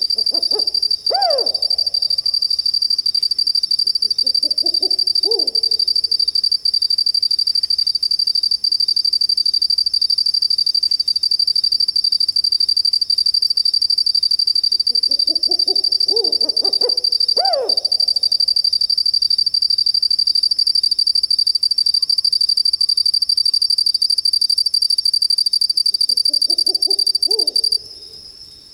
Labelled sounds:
Black-banded Owl (Strix huhula)
- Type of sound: song